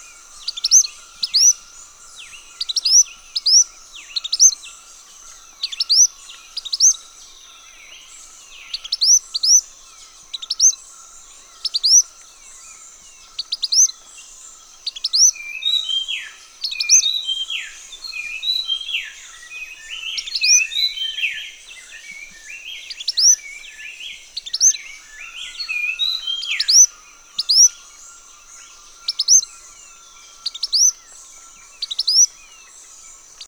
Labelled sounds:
Northern Tufted Flycatcher (Mitrephanes phaeocercus)
- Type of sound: song